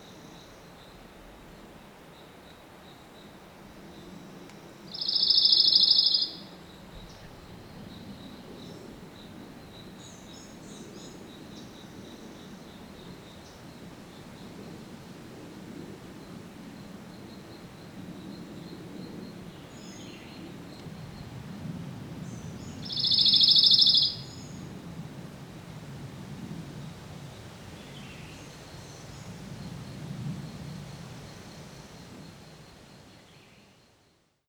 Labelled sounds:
Pine Warbler (Setophaga pinus)
- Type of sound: song